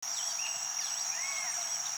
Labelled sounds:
Squirrel Cuckoo (Piaya cayana)
- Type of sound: call
- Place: Ulianopolis, Ulianópolis, Pará, Brazil
- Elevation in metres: 120
- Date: 2019-01-21 06:30
- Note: FCF 2564